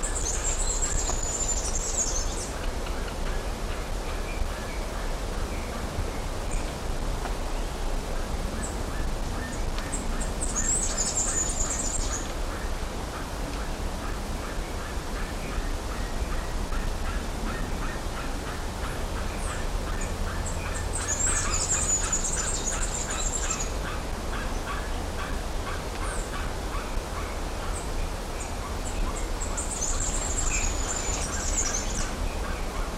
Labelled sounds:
Andean Guan (Penelope montagnii)